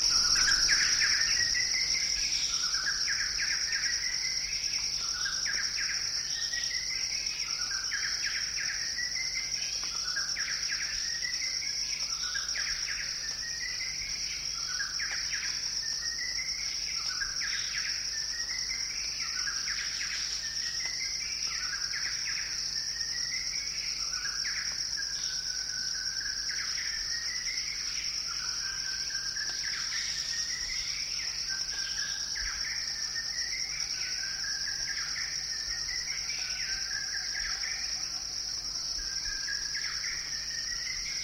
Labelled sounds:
Sri Lanka Spurfowl (Galloperdix bicalcarata)
- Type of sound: song
- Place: Sinharaja, Sri Lanka
- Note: Previously published on AVoCet as AV5131. Certainty: 100%. ID determined by: not seen; distinctive. GPS: Estimate from Google Earth. Recorded May 2-5, 1997